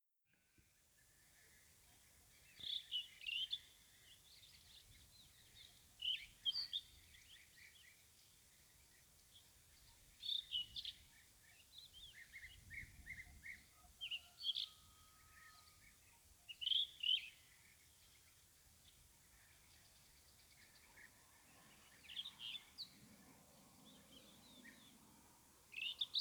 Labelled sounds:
Rufous-tailed Scrub Robin (Cercotrichas galactotes)
- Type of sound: song
- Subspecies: galactotes
- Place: Castro Verde, Castro Verde, Beja, Portugal
- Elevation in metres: 170
- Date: 2019-07-06 09:30